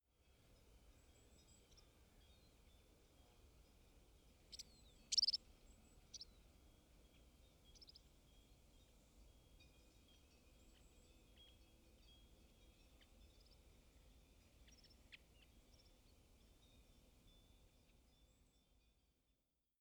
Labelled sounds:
European Serin (Serinus serinus)
- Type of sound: call, flight call
- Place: Schwabenkreuzpass, Biederbach, Freiburg, Baden-Württemberg, Germany
- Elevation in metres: 650
- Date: 2019-10-26 09:38